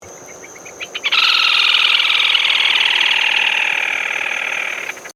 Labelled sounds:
Ruddy Crake (Laterallus ruber)
- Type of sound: song
- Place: Quintana Roo, Mexico
- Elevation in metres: 10
- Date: 2012-12-19 10:00
- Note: Calling from cattails as observed from boardwalk